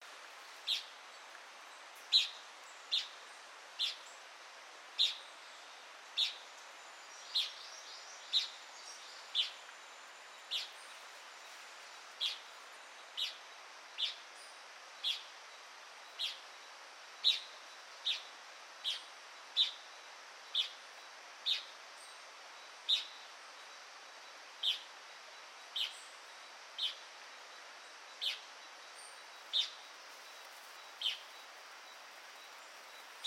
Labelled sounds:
Dull-mantled Antbird (Sipia laemosticta)
- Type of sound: call
- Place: La Fortuna (near El Castillo), San Ramón, Alajuela Province, Costa Rica
- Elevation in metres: 750
- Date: 2024-01-04 08:00